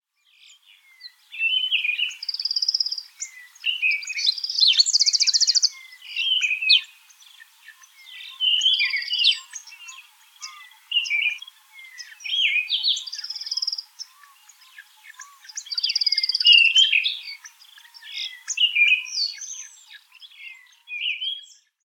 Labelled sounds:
Black Cuckooshrike (Campephaga flava)
- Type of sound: call
- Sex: female
- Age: adult
- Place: City of Matlosana (near Hartbeesfontein), Southern DC, North West, South Africa
- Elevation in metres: 1500
- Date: 2021-12-19 14:00
- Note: Calling from well developed area with thick bushes and trees